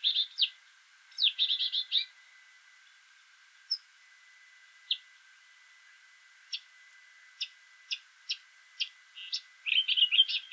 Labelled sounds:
Marsh Warbler (Acrocephalus palustris)
- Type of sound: song